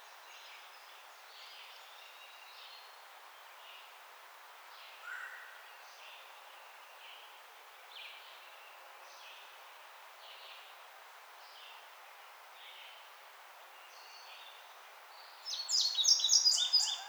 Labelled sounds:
Indigo Bunting (Passerina cyanea)
- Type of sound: call
- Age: adult
- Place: George Washington NF, Indian Grave Ridge, Area, Page County, Virginia, United States
- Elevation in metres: 260
- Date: 2023-05-16 14:00